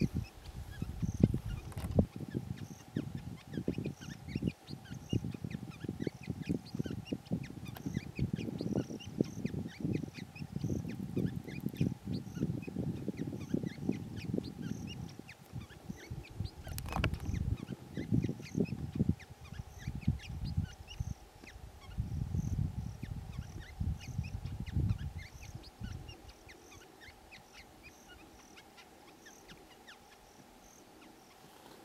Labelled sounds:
Bocage's Sunbird (Nectarinia bocagii)
- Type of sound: song
- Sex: male
- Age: adult
- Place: Galanga (near Capacata), Londuimbale, Huambo, Angola
- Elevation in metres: 1600
- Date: 2022-10-24 14:30